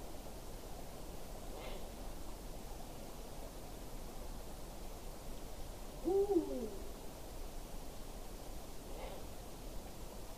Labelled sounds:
Eurasian Eagle-Owl (Bubo bubo)